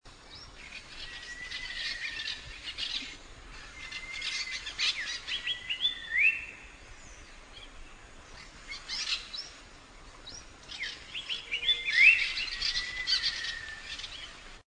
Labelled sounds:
Brown-throated Parakeet (Eupsittula pertinax)
- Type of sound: call
- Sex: female, male
- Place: Cumboto area, Aragua, Venezuela
- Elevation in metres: 220
- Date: 2004-02-29 11:00
- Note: Calls of a small flock of 5-6 perched parakeets. Deciduous woodland and cacao plantations